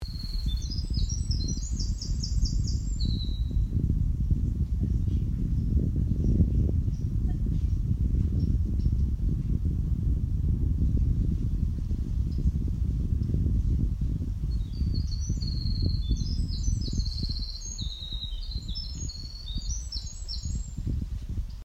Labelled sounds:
Winter Wren (Troglodytes hiemalis)
- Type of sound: song
- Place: Four Mile Lake, Kawartha Lakes, Ontario, Canada
- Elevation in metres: 280
- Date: 2019-05-19 14:00
- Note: New to X-C and I am trying to identify this bird. He sings often and is just out of sight. I know approximately where he is in the trees but have not been able to see him yet. There are many trees (very tall) around as it is a somewhat wooded area on the shores of a lake. Lots of birch, maple, pine, cedar, etc. I have heard him many times over the last 5 weeks. Always close enough to hear well but never able to find him. I've only ever heard him during the daytime. Say from 8 am to 8 pm. This was recorded in early afternoon. The recording is not modified in any way. I started recording mid-song and then there is a lull where he is quiet (neighbour sneezes) and then he sings his full song. It was recorded on an iPhone 6S and then converted to an MP3 file. Any help would be appreciated. Thank you